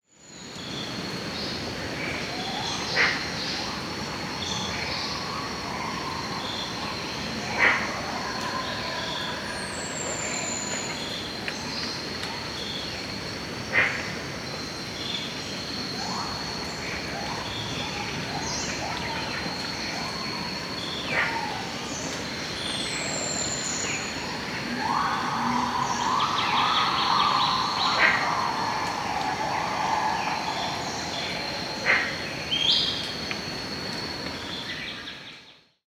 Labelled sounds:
Black-sided Woodfrog (Hylarana nigrovittata)
- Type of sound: advertisement call
- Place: Phu Khieo Wildlife Sanctuary, Thailand
- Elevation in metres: 850
- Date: 2017-12-05 06:00